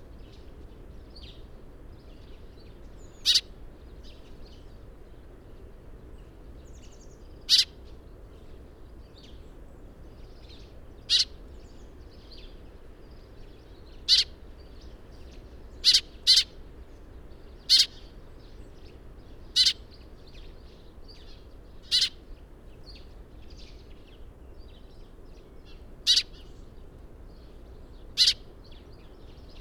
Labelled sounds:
Eurasian Tree Sparrow (Passer montanus)